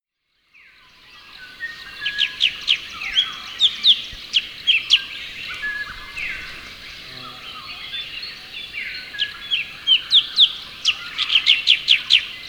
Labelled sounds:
Golden-fronted Leafbird (Chloropsis aurifrons)
- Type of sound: song
- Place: Thikhong Substation, Thung Yai Naresuan Wildlife Sanctuary, Thailand
- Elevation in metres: 800
- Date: 2017-04-16 06:20
- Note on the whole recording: did not note whether the individual was C. a. pridii or incompta